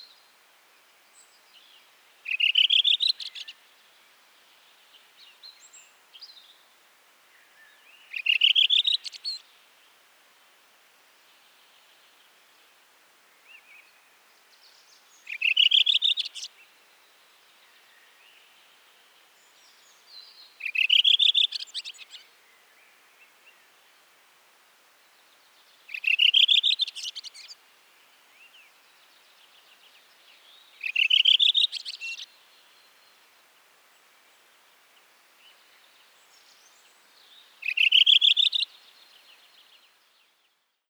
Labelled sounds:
Redwing (Turdus iliacus)
- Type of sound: song